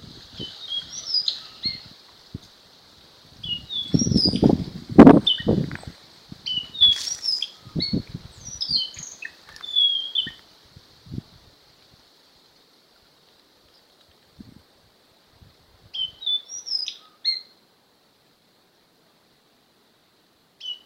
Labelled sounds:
Black Catbird (Melanoptila glabrirostris)
- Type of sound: song